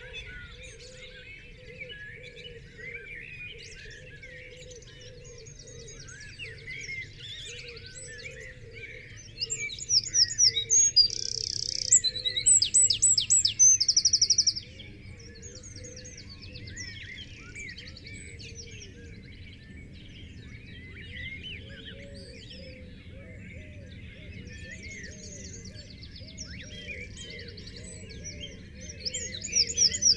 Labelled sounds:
Eurasian Wren (Troglodytes troglodytes)
- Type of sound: song